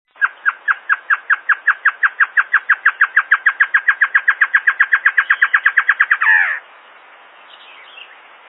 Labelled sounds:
Great Antshrike (Taraba major)
- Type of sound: song
- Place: Parque Nacional Serra da Canastra, São Roque de Minas, MG, Brazil
- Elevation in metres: 1006